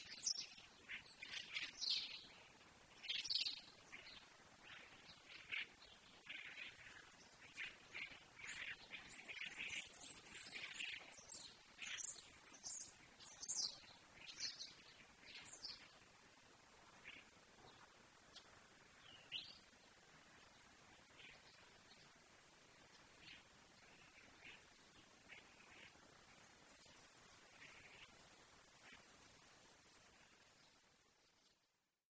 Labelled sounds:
Common Starling (Sturnus vulgaris)